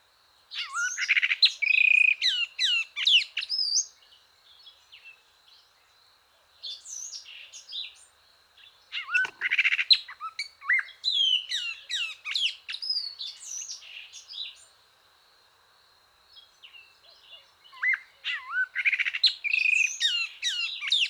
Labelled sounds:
Blue Mockingbird (Melanotis caerulescens)
- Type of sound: song